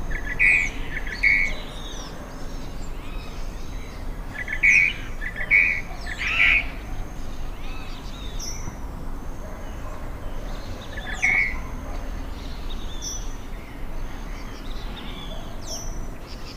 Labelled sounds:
Tropical Mockingbird (Mimus gilvus)
- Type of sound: song